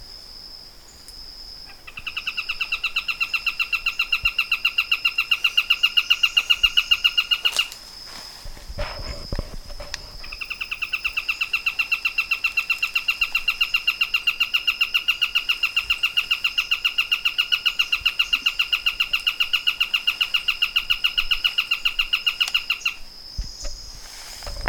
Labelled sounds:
Narino Tapaculo (Scytalopus vicinior)
- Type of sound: song
- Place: Pueblo Rico Risaralda, Montezuma road, Colombia
- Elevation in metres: 1600
- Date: 2019-12-26 14:00